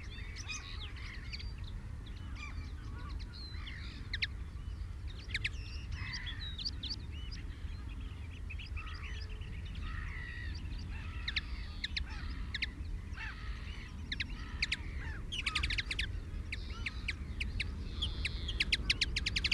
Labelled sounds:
Common Linnet (Linaria cannabina)